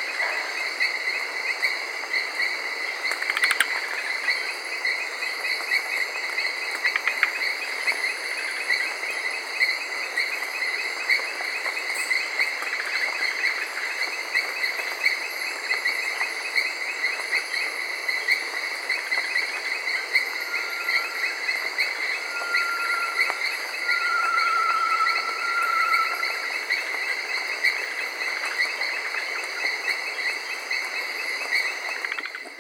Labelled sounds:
Great Tinamou (Tinamus major)
- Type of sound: song